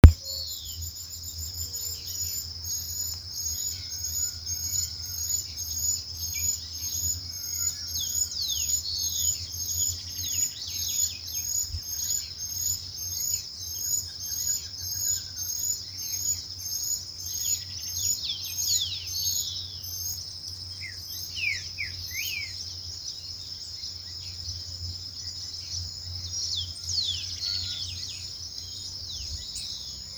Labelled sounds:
Moustached Puffbird (Malacoptila mystacalis)
- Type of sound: song
- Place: Finca El Placer, El Rosario, Caldas, Colombia
- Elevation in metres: 1300
- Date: 2021-07-02 08:00
- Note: Singing from dense but low riparian vegetation bordering a small stream in the midst of a coffee plantation. A second birds was responding in the distance